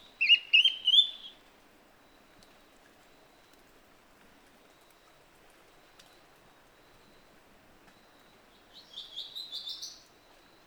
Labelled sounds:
Grey-throated Leaftosser (Sclerurus albigularis)